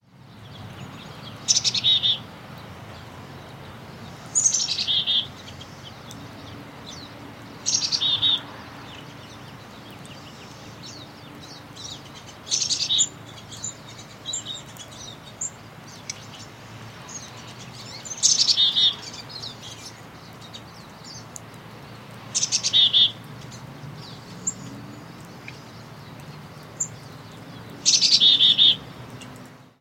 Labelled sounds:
Black-capped Chickadee (Poecile atricapillus)
- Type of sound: call
- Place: Logan, Cache County, Utah, United States
- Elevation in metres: 1400
- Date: 2014-04-01 11:50